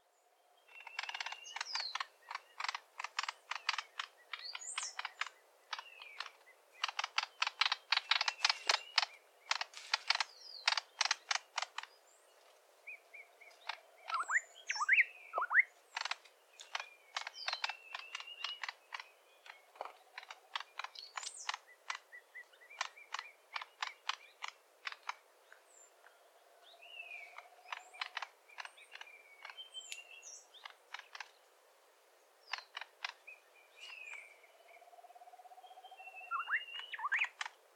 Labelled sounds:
Plain-tailed Wren (Pheugopedius euophrys)
- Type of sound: call, song
- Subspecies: euophrys
- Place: Calacali (near Quito), Distrito Metropolitano de Quito, Pichincha, Ecuador
- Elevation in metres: 3000
- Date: 2016-01-26 08:00
- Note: song of single bird plus chatter calls